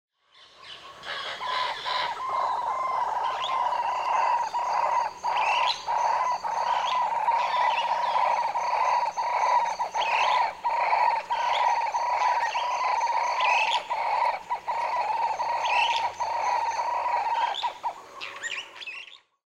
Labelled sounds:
Violet Turaco (Tauraco violaceus)
- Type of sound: call
- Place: Kombo Central, West Coast Region, Gambia
- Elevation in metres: 20
- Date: 2018-06-17 07:30